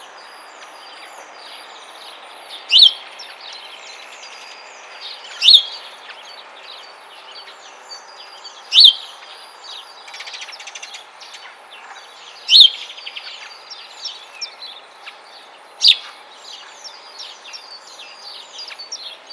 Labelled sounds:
House Sparrow (Passer domesticus)
- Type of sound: call